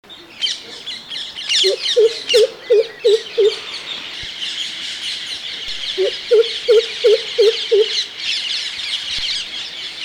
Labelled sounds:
Greater Coucal (Centropus sinensis)
- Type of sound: song
- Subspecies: parroti
- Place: Rann Riders, India
- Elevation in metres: 30
- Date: 2012-02-23 06:45
- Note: Single bird in tree at dawn